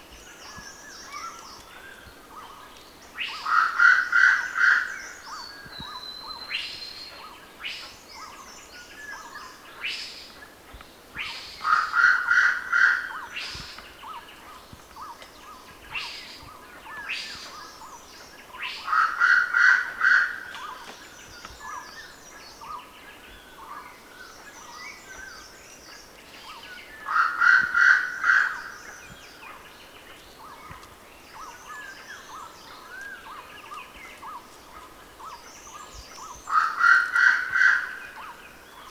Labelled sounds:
Grey Peacock-Pheasant (Polyplectron bicalcaratum)
- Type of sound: call